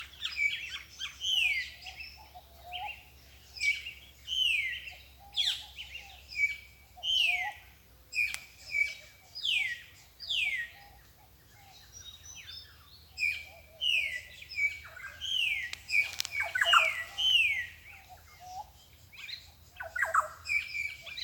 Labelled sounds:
Australasian Figbird (Sphecotheres vieilloti)
- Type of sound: song
- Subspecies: ashbyi
- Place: East Point, Darwin Municipality, Northern Territory, Australia
- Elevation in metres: 20
- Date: 2021-10-30 07:51